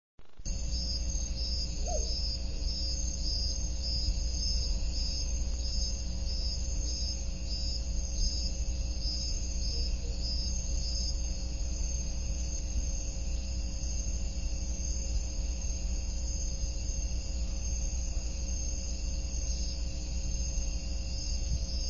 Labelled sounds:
Mottled Owl (Strix virgata)
- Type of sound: song
- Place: La Cañada, Monte Tabor, Managua, Nicaragua
- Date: 2003-06-06